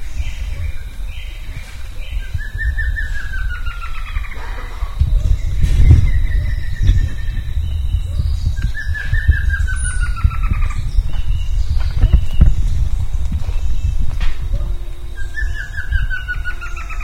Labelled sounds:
Plain Antvireo (Dysithamnus mentalis)
- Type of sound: song